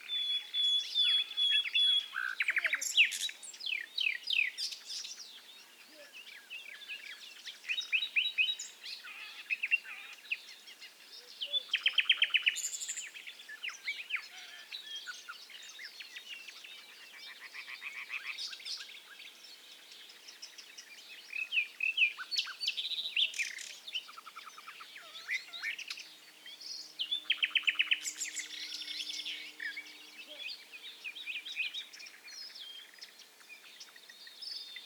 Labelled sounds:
Common Nightingale (Luscinia megarhynchos)
- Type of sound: song